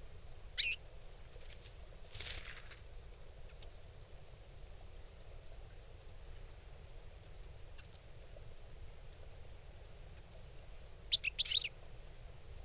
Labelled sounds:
European Goldfinch (Carduelis carduelis)